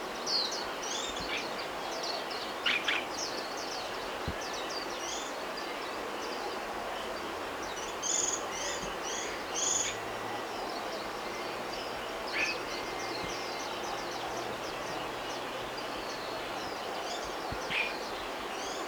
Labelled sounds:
Swinhoe's White-eye (Zosterops simplex)
- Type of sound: call